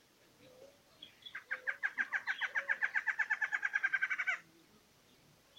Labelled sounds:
Barred Antshrike (Thamnophilus doliatus)
- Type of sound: song
- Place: Puerto Lleras, Meta, Colombia
- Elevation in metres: 240
- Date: 2016-08-07 06:22